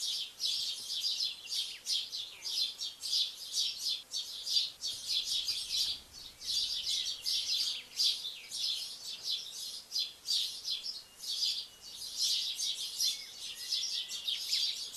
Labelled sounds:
House Sparrow (Passer domesticus)